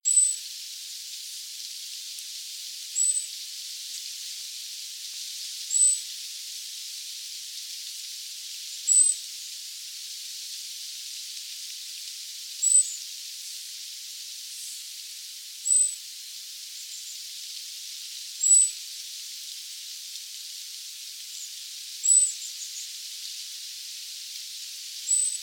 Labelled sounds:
Common Blackbird (Turdus merula)
- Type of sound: call
- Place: Gedser, Kroghage, Denmark
- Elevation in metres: 3
- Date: 2017-11-04 09:37
- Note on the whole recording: Call from bird in heavy/dense foliage. Filtering option 'high pass' used in Audacity. In addition, a volume increase applied